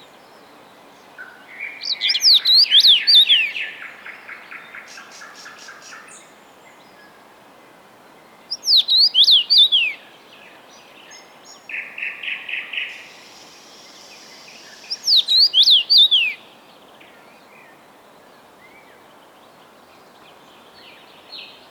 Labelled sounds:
Common Rosefinch (Carpodacus erythrinus)
- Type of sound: song